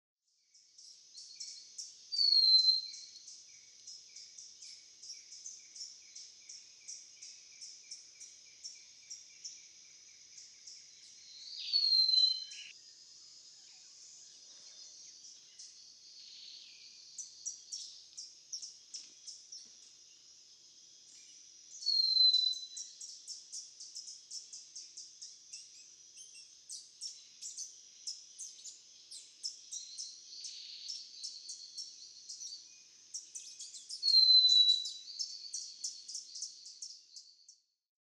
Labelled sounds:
Tawny-faced Gnatwren (Microbates cinereiventris)
- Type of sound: song
- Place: Two tanks road, Chiriqui Grande, Panama
- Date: 2015-03-05 07:00